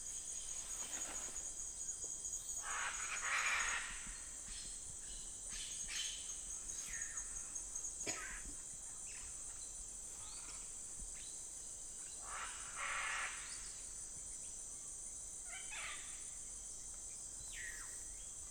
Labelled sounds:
Blue-and-yellow Macaw (Ara ararauna)
- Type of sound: alarm call, call
- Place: Fitzcarrald, Manú Province, Madre de Dios, Peru
- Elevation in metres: 340
- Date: 2017-10-26 17:00